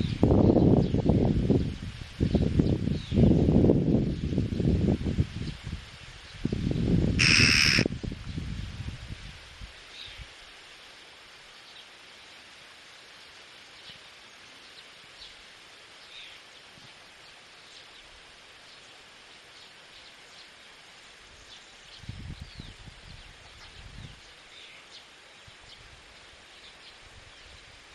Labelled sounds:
Western Jackdaw (Coloeus monedula)
- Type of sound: call